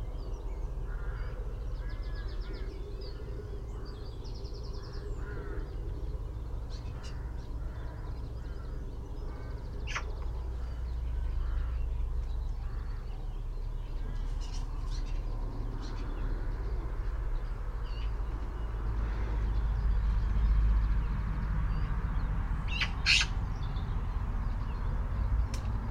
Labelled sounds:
Eurasian Magpie (Pica pica)
- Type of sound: call